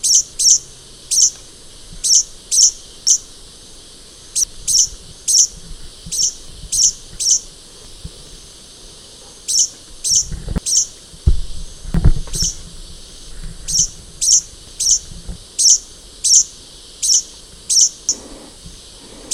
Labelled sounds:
Long-billed Hermit (Phaethornis longirostris)
- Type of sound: song